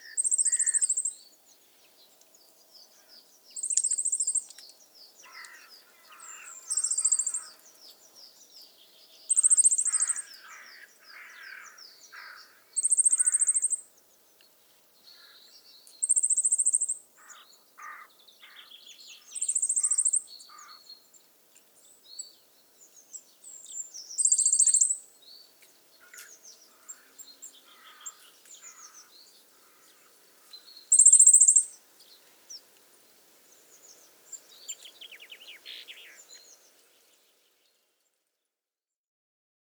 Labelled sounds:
Coal Tit (Periparus ater)
- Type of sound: subsong